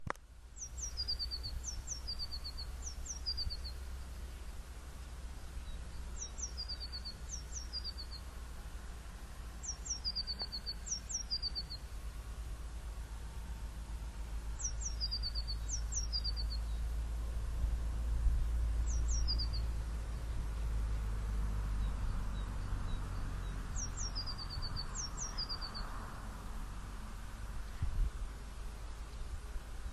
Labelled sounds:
Eurasian Blue Tit (Cyanistes caeruleus)
- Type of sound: song
- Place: Acquaviva delle Fonti, Bari, Apulia, Italy
- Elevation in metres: 340
- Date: 2014-04-02 17:30